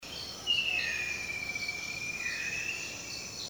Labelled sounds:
Rufous-capped Antthrush (Formicarius colma)
- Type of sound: song
- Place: Belterra, PA - Bacia 103, Brazil
- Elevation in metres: 103
- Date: 2010-11-30 7:07